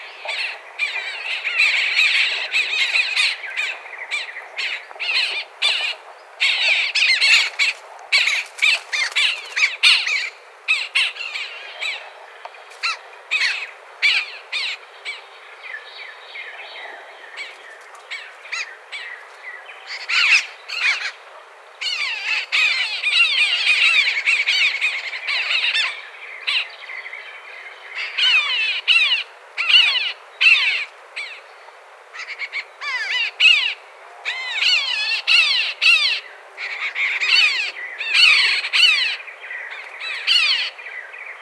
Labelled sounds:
Black-lored Babbler (Turdoides sharpei)
- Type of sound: call
- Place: Maiella (near Kongoni), Naivasha, Nakuru County, Kenya
- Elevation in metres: 1900
- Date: 2022-04-12 16:30
- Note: calls of a group